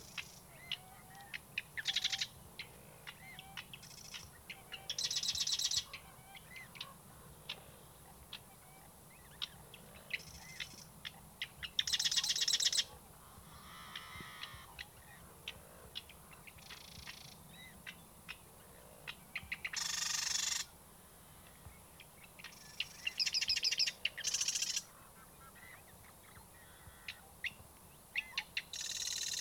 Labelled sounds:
Yellow-headed Blackbird (Xanthocephalus xanthocephalus)
- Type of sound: song